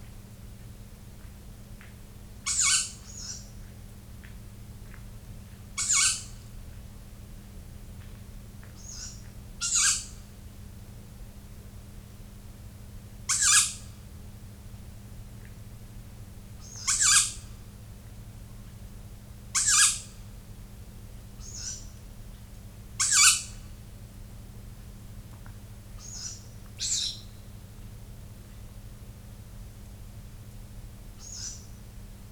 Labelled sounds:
Tawny Owl (Strix aluco)
- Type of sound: begging call